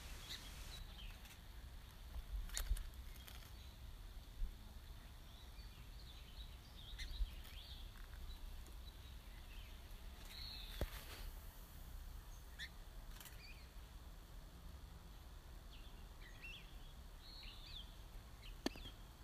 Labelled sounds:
Grey Catbird (Dumetella carolinensis)
- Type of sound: song
- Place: Arcata, Humboldt County, California, United States
- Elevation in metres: 30
- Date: 2016-07-14 09:15
- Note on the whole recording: This is a vagrant individual, well out of normal breeding range, discovered two days earlier. The song gets more prominent at about 2:30, after the merganser flyover